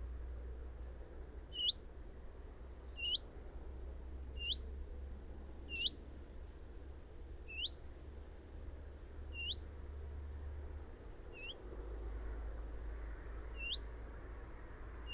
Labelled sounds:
Willow Warbler (Phylloscopus trochilus)
- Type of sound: call